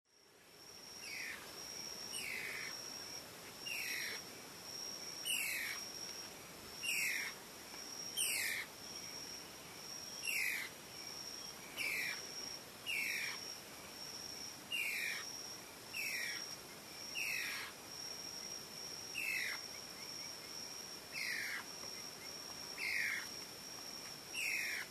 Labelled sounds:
Northern Chestnut-tailed Antbird (Sciaphylax castanea)
- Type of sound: call
- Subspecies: castanea
- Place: Las Orquídeas - Nangaritza, Zamora Chinchipe (Tepuy 1), Ecuador
- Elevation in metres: 1400
- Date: 2014-07-15 08:00